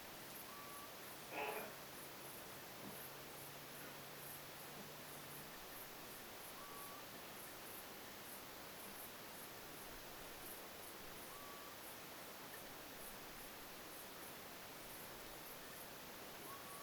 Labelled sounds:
Little Owl (Athene noctua)
- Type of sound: call